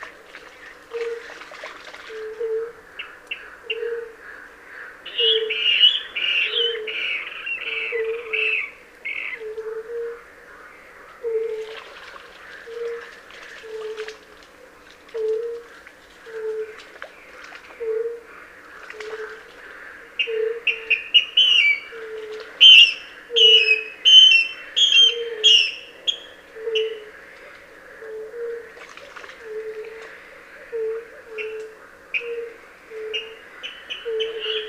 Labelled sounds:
Water Rail (Rallus aquaticus)
- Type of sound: call